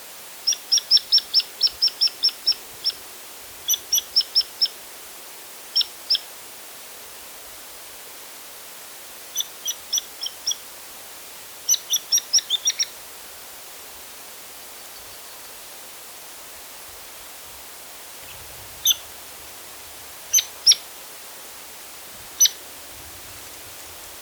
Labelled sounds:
Hairy Woodpecker (Leuconotopicus villosus)
- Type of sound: begging call
- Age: nestling
- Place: Lee Vining, Mono County, California, United States
- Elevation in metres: 2200
- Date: 2022-07-01 11:00
- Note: Begging call with head out of nest Audio-Technica ATR6550 mic Tascam DR-05 Audacity